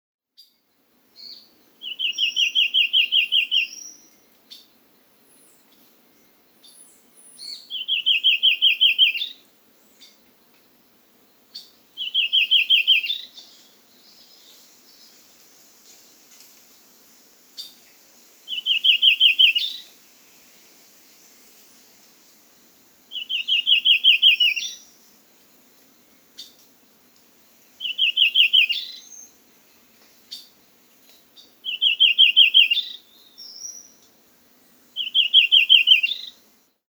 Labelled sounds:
Ashy-headed Greenlet (Hylophilus pectoralis)
- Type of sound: song
- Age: adult
- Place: Meerzorg, Meerzorg, Commewijne, Suriname
- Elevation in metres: 10
- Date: 2020-12-20 11:30